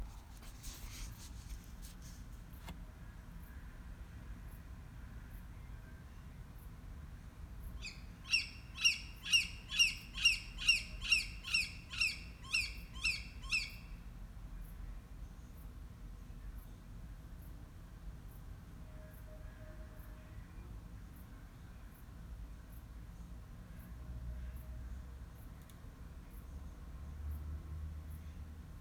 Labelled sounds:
Tawny Owl (Strix aluco)
- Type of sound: alarm call
- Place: Prague, Hlavní město Praha, Prague, Czech Republic
- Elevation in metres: 320
- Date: 2017-08-05 02:36
- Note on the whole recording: Quite loud sound at middle of night at edge of city forrest